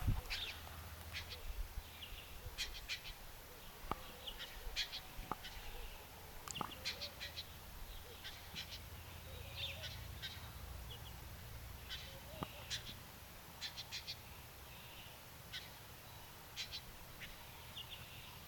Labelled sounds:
Familiar Chat (Oenanthe familiaris)
- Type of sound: call
- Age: adult
- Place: Florisbad office area, Soutpan, Free State, South Africa
- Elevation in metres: 1300
- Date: 2022-05-13 06:30